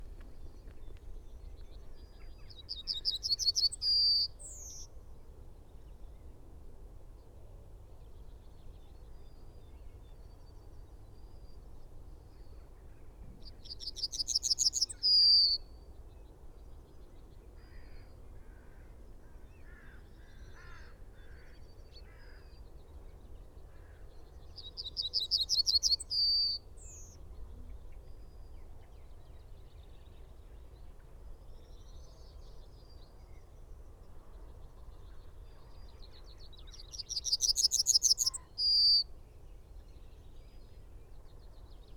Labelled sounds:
Yellowhammer (Emberiza citrinella)
- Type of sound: song
- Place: Ryedale District (near West Lutton), North Yorkshire, England, United Kingdom
- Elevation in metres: 100
- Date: 2015-03-06 07:08